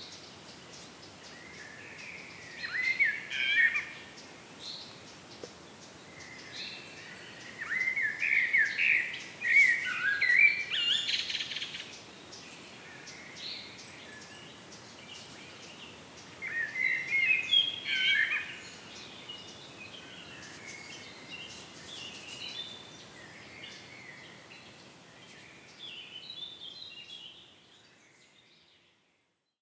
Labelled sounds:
Common Blackbird (Turdus merula)
- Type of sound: song